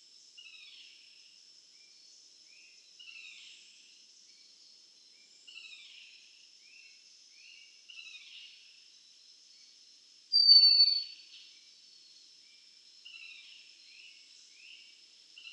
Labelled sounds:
Southern Nightingale-Wren (Microcerculus marginatus)
- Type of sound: song